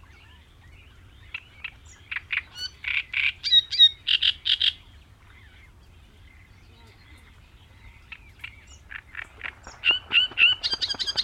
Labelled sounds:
Great Reed Warbler (Acrocephalus arundinaceus)
- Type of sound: song